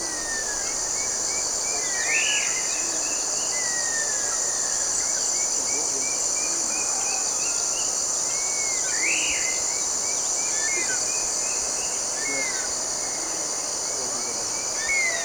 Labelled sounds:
Philippine Eagle (Pithecophaga jefferyi)
- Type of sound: call
- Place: Eagle Centre, Mindanao, Philippines
- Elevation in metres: 380
- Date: 2014-03-22 08:20
- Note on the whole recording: Perched adult bird calling near nest with one grown juvenile. Best at 1:20 and 3:20. At 2:00 Tawny Grassbird